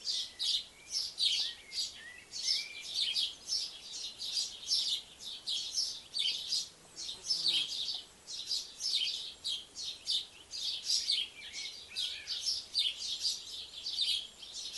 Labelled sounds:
House Sparrow (Passer domesticus)